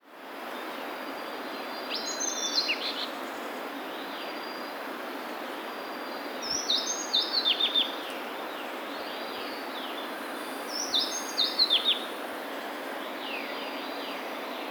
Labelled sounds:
Yellow Tit (Machlolophus holsti)
- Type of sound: call
- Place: Taiwan, Nantou County, Taiwan Province
- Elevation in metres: 1800
- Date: 2019-06-18 06:42